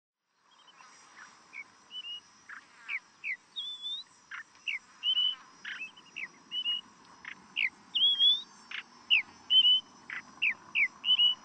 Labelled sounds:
Ant-eating Chat (Myrmecocichla formicivora)
- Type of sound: song
- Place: Namibgrens area, Namibia
- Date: 2016-11-06 11:00